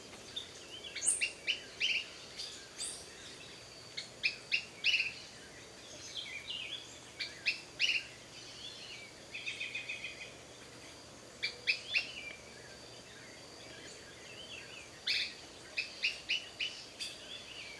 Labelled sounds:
Stripe-necked Tody-Tyrant (Hemitriccus striaticollis)
- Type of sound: song
- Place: Foz do rio Sucupira, Porto Franco, Maranhão, Brazil
- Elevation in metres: 140
- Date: 2022-12-06 8:05